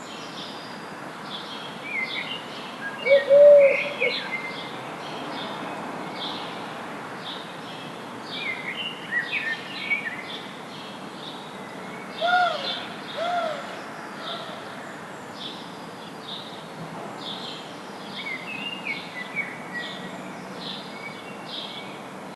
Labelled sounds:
Eurasian Collared Dove (Streptopelia decaocto)